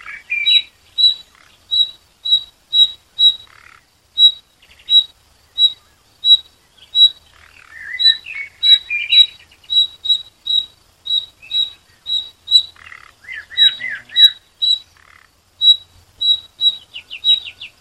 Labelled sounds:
Common Nightingale (Luscinia megarhynchos)
- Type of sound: call